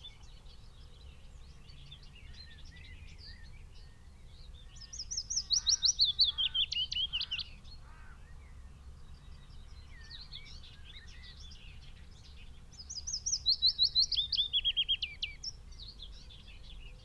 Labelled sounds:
Willow Warbler (Phylloscopus trochilus)
- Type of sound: song